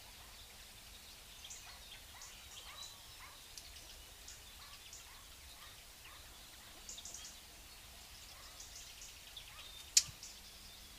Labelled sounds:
Eurasian Blackcap (Sylvia atricapilla)
- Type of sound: call